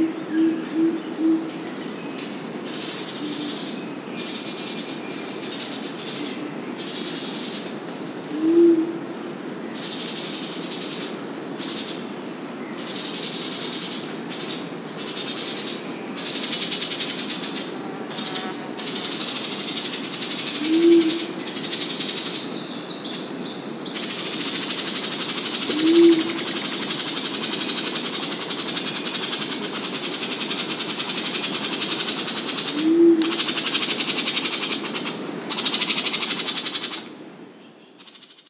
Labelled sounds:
Superb Fruit Dove (Ptilinopus superbus)